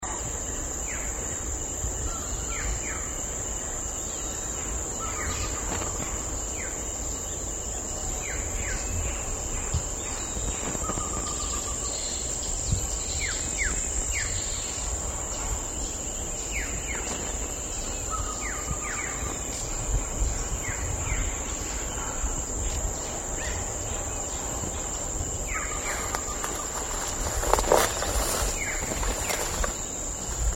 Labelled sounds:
Black Antshrike (Thamnophilus nigriceps)
- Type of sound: song
- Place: Betulia, Santander Department, Colombia
- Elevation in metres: 190
- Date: 2014-02-12 08:00